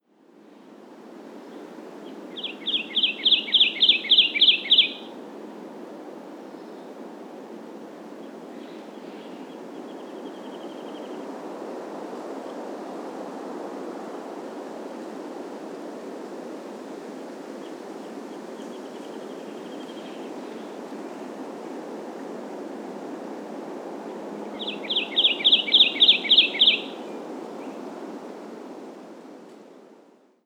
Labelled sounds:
Kentucky Warbler (Geothlypis formosa)
- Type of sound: song
- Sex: male
- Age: adult
- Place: Atascadero, Cerro Alto Campground, San Luis Obispo County, California, United States
- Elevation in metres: 300
- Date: 2020-05-29 17:45
- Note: Mixed Oak riparian habitat. Rare for California, this bird was singing from varied heights (up in the canopy, on branch close to tree about 3 meters from ground, and from the ground while foraging in deep cover). He stay out of sight until a fellow birder played a recording to draw him in. (Sennheiser ME62 omni mic, 24 inch Roché parabola, Marantz PMD 661)